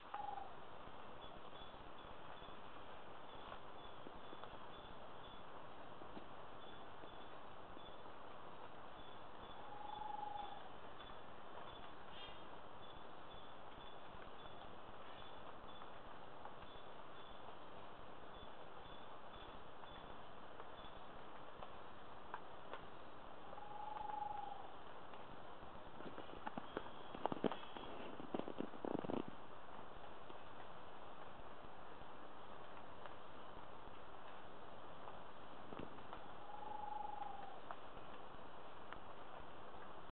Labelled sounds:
Choco Screech Owl (Megascops centralis)
- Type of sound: song
- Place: Near Hierba Buena / Bosque Protector Molleturo-Mullopungo / Azuay, Ecuador
- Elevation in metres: 1577
- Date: 2010-11-22 21:03